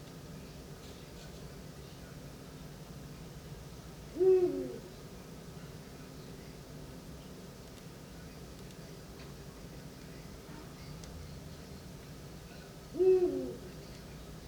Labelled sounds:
Eurasian Eagle-Owl (Bubo bubo)
- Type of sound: song